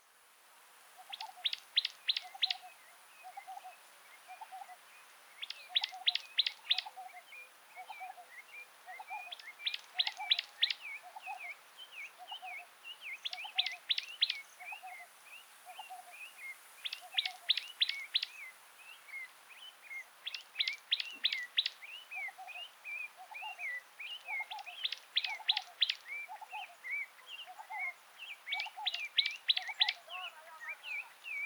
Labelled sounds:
Grey-backed Camaroptera (Camaroptera brevicaudata)
- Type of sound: song
- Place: Amédékové, Lacs, Togo
- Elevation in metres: 0
- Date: 2018-07-01 16:00